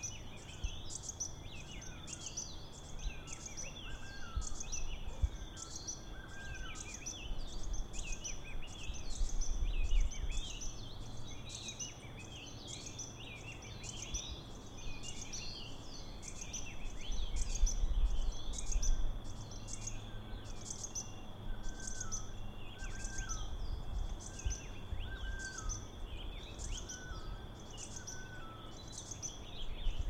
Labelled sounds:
Golden-headed Quetzal (Pharomachrus auriceps)
- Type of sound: song